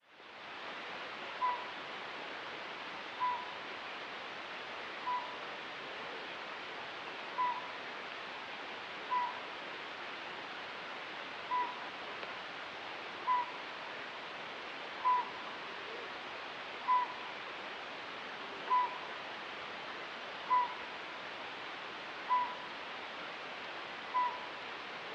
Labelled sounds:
Northern Pygmy Owl (Glaucidium californicum)
- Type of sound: song
- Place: Green Canyon, Cache County, Utah, United States
- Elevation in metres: 1800
- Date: 2014-12-20 06:24
- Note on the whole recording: eBird checklist here